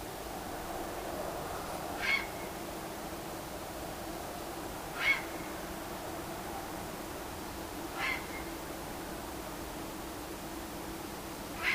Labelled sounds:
Grey Heron (Ardea cinerea)
- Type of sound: nocturnal flight call